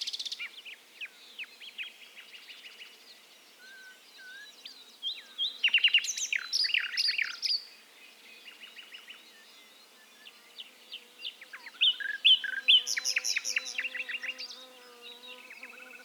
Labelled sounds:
Common Nightingale (Luscinia megarhynchos)
- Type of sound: song